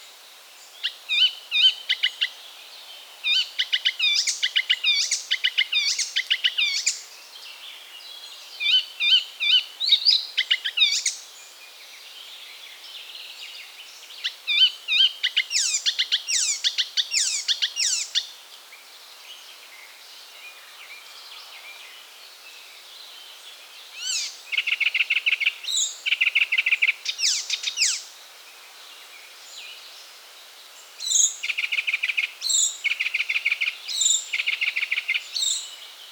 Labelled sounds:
Icterine Warbler (Hippolais icterina)